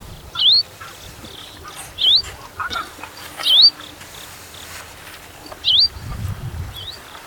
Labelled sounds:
Common Rosefinch (Carpodacus erythrinus)
- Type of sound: call
- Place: Happy Island, Hebei, China
- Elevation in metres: 2
- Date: 2010-09-22